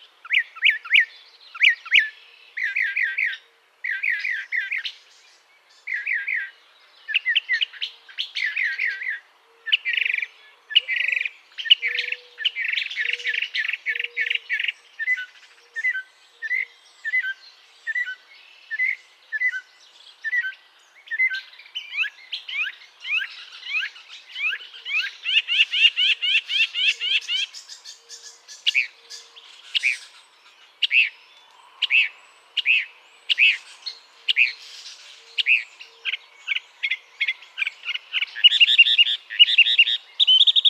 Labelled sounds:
Northern Mockingbird (Mimus polyglottos)
- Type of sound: song